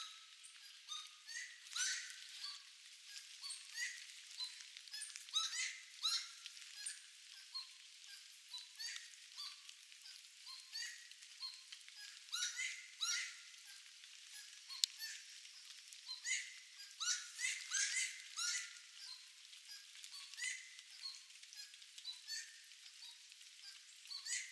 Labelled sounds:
Slaty-breasted Wood Rail (Aramides saracura)